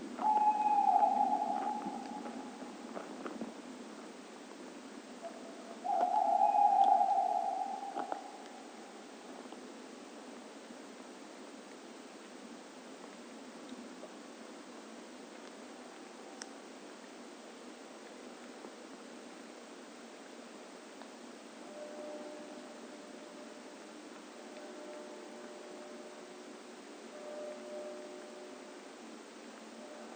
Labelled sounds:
Tawny Owl (Strix aluco)
- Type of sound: call